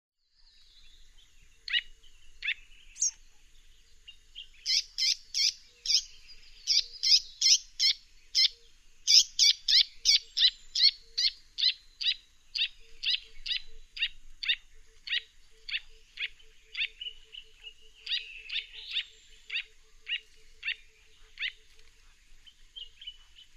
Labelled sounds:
Grey-backed Camaroptera (Camaroptera brevicaudata)
- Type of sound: call
- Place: Abrafo Forest, Ghana
- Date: 2022-03-24 08:00